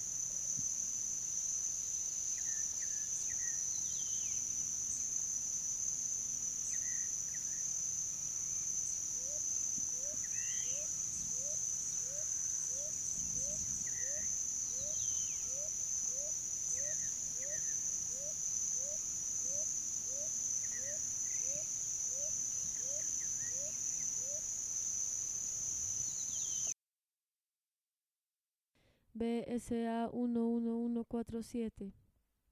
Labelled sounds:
Plain-breasted Ground Dove (Columbina minuta)
- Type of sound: song